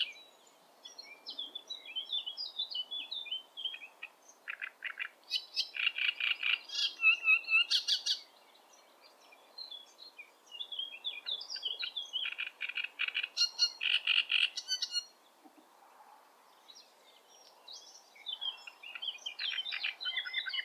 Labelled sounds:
Great Reed Warbler (Acrocephalus arundinaceus)
- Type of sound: song